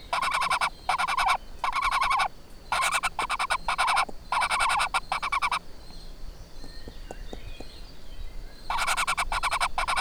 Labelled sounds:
Middle Spotted Woodpecker (Dendrocoptes medius)
- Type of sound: call